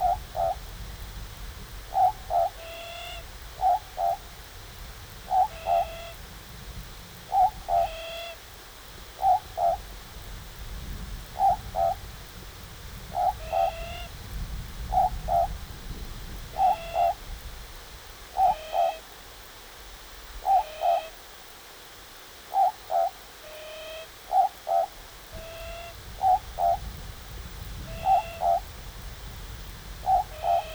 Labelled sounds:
Australian Boobook (Ninox boobook)